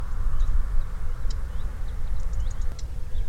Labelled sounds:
Sedge Warbler (Acrocephalus schoenobaenus)
- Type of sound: call
- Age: adult
- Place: Arrondissement d'Avranches (near Carolles), Manche, Normandy, France
- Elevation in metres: 50
- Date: 2023-08-17 08:30